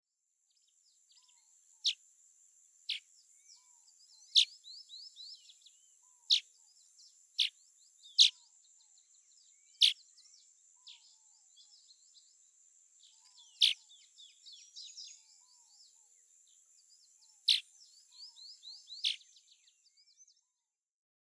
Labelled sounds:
Grey-breasted Martin (Progne chalybea)
- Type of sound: call
- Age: adult
- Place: El Fortín, Pijijiapan, Chiapas, Mexico
- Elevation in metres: 10
- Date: 2013-08-02 15:30